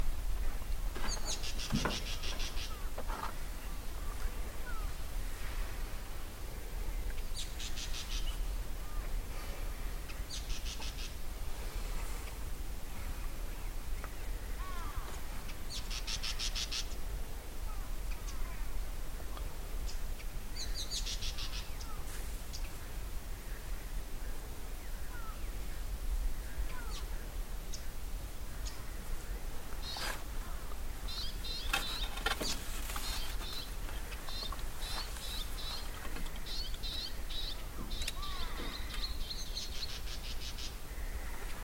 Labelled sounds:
Carp's Tit (Melaniparus carpi)
- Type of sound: call
- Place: Curoca, Cunene Province, Namibia
- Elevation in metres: 850
- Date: 2016-10-04 08:00